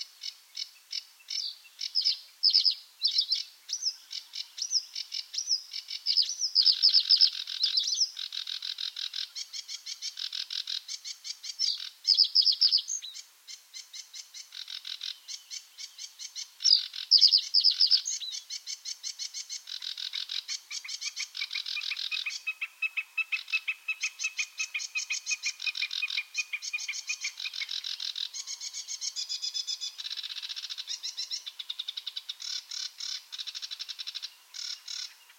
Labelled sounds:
Sedge Warbler (Acrocephalus schoenobaenus)
- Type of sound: song